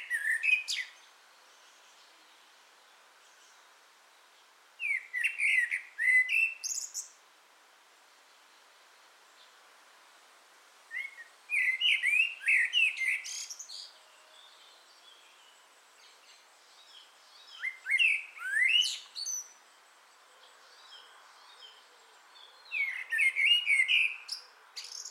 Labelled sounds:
Common Blackbird (Turdus merula)
- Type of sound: song